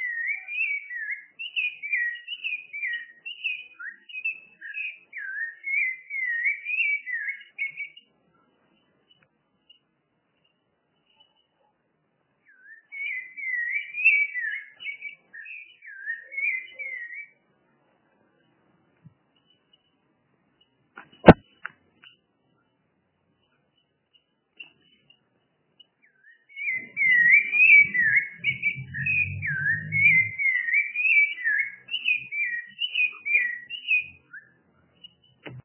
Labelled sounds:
Rufous-bellied Thrush (Turdus rufiventris)
- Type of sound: song